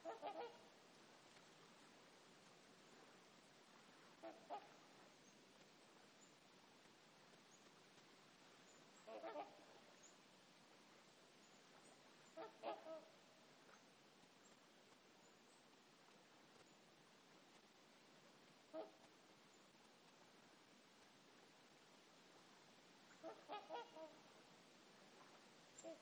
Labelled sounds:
Trumpeter Swan (Cygnus buccinator)
- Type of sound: call